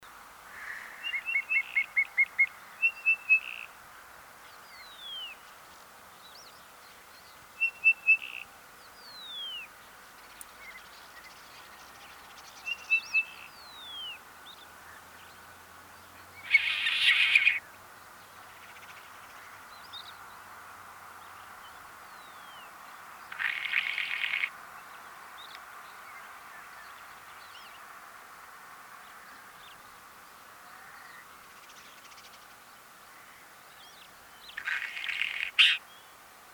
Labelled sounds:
Capped Wheatear (Oenanthe pileata)
- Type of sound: call, song
- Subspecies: pileata
- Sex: male
- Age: adult
- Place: Stompneus Bay Rd, West Coast DC, Western Cape, South Africa
- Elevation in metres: 10
- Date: 2019-10-21 07:03